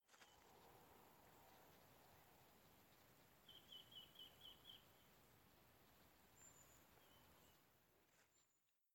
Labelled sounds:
Long-tailed Tit (Aegithalos caudatus)
- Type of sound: call
- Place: Saint-Arailles, Gers, Occitanie, France
- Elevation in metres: 170
- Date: 2022-11-24 13:00